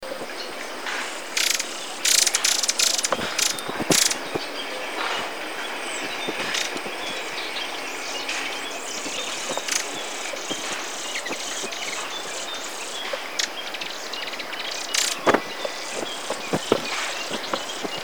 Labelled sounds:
Emperor Fairywren (Malurus cyanocephalus)
- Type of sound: call
- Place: Ndalir, Wasur NP, Indonesia
- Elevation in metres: 6
- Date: 2019-08-25 15:41